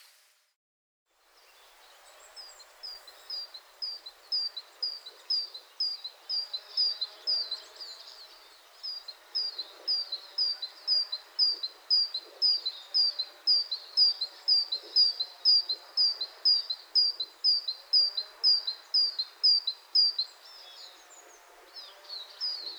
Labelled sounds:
Great Tit (Parus major)